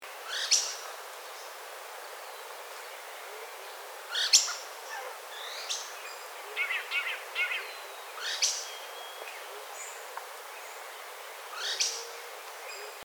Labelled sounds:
Baird's Flycatcher (Myiodynastes bairdii)
- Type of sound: dawn song
- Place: Jorupe reserve, east of Macará, Loja, Ecuador
- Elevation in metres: 600
- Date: 2007-12-19 06:10